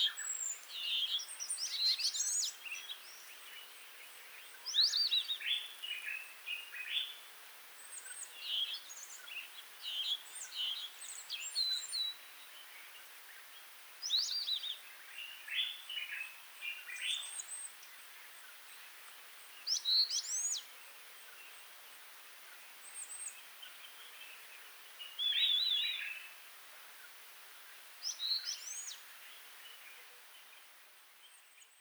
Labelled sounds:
Northern Black Flycatcher (Melaenornis edolioides)
- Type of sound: song